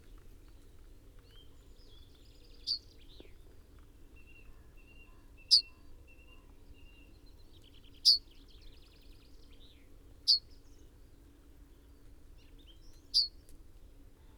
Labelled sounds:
Yellowhammer (Emberiza citrinella)
- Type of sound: call